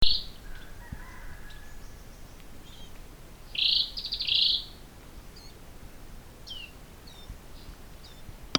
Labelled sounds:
Dark-necked Tailorbird (Orthotomus atrogularis)
- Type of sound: call
- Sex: male
- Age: adult
- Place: Kawthoung (near Ma Kyone Galet), Kaw Thaung District, Tanintharyi Region, Myanmar
- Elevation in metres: 30
- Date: 2015-03-21 16:30